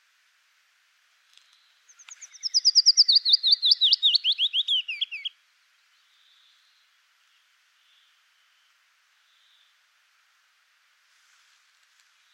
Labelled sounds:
Willow Warbler (Phylloscopus trochilus)
- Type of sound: song
- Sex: male
- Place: Frihetsli, Målselv, Norway
- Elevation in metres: 160
- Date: 2014-06-19 07:30